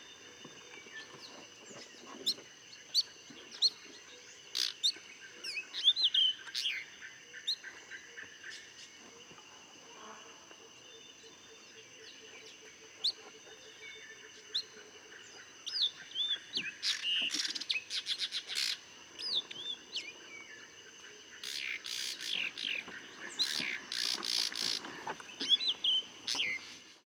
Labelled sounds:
Fraser's Forest Flycatcher (Fraseria ocreata)
- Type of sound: call